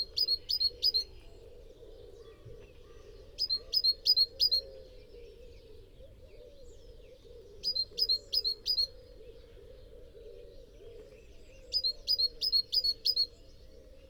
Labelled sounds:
Great Tit (Parus major)
- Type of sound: call